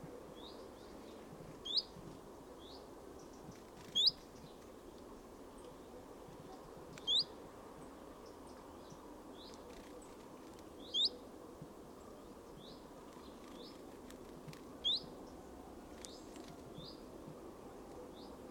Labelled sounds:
Common Chiffchaff (Phylloscopus collybita)
- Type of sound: call
- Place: ميسور, Province de Boulemane, Fès-Meknès, Morocco
- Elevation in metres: 850
- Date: 2019-01-04 09:00